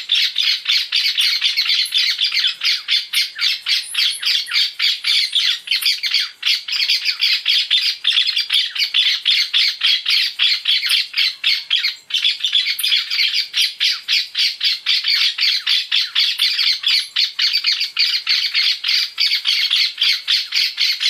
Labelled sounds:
Rufous Hornero (Furnarius rufus)
- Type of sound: alarm call